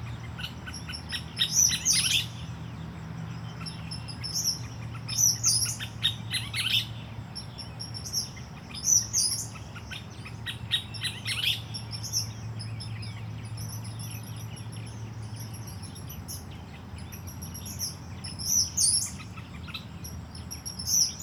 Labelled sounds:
Scissor-tailed Flycatcher (Tyrannus forficatus)